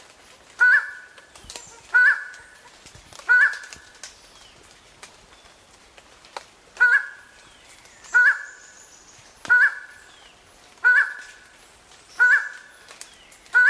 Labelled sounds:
Highland Tinamou (Nothocercus bonapartei)
- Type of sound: song